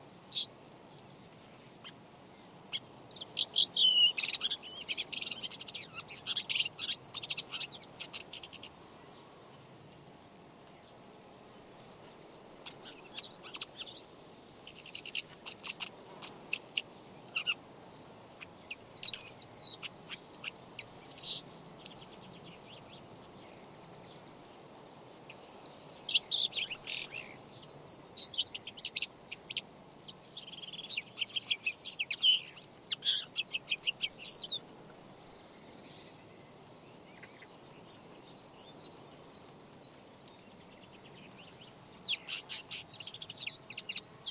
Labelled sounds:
Red-backed Shrike (Lanius collurio)